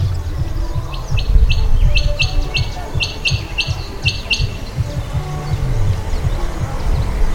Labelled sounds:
Harlequin Quail (Coturnix delegorguei)
- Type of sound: song
- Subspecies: histrionica
- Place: Mé-Zóchi, São Tomé, Sao Tome
- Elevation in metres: 650
- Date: 2016-08-15 16:00